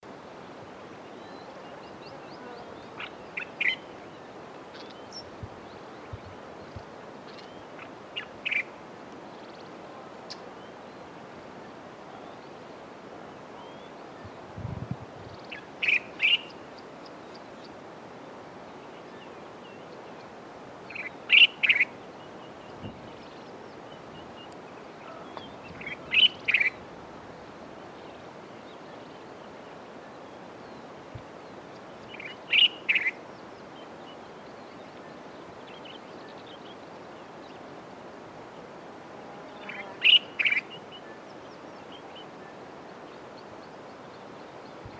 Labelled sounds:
Cape Bulbul (Pycnonotus capensis)
- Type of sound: song
- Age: adult
- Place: Aberdeen Plain, Western District, Eastern Cape, South Africa
- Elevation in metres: 550
- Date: 2020-02-08 09:30
- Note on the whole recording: Bird sitting on top of a low tree and singing the same 3 note phrase for a long time in the Karoo in mid summer on a cloudy morning